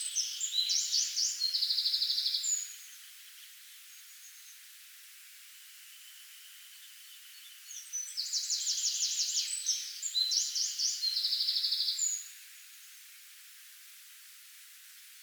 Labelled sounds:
Eurasian Wren (Troglodytes troglodytes)
- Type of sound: song